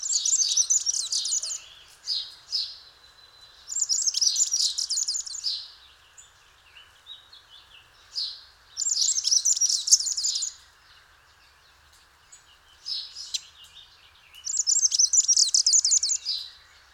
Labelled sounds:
Cinnamon-bellied Flowerpiercer (Diglossa baritula)
- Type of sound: song
- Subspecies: baritula
- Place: Mx, Distrito Federal, Lomas de Bezares, Calle Colina, Mexico
- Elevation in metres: 2400
- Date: 2019-02-24 09:00